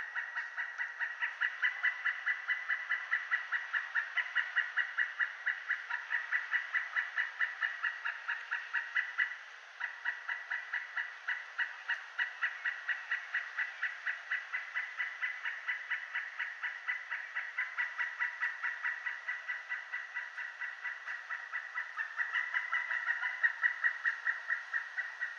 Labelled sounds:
Pileated Woodpecker (Dryocopus pileatus)
- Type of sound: call